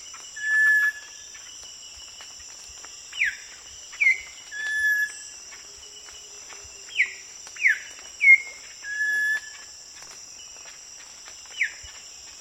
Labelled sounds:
Brown Illadopsis (Illadopsis fulvescens)
- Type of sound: song